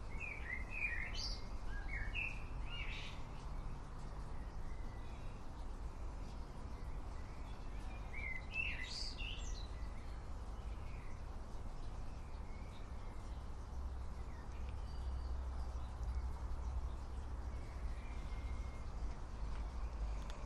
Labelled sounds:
Common Blackbird (Turdus merula)
- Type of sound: song